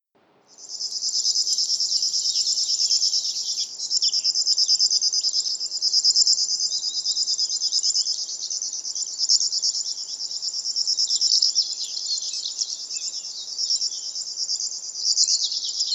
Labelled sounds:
River Warbler (Locustella fluviatilis)
- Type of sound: song
- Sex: male
- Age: adult
- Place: Biddinghuizen, Dronten, Flevoland, Netherlands
- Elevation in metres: 10
- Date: 2014-05-28 08:18